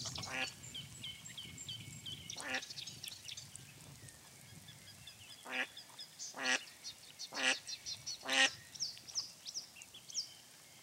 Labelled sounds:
Mallard (Anas platyrhynchos)
- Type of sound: call